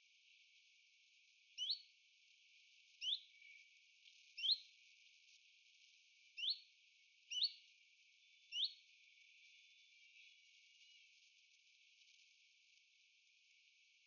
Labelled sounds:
Common Chiffchaff (Phylloscopus collybita)